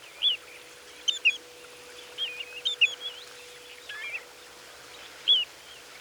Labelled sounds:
Little Ringed Plover (Charadrius dubius)
- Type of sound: call
- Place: Nordfriesland (near Tönning), Schleswig-Holstein, Germany
- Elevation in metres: 0
- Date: 2023-08-20 19:15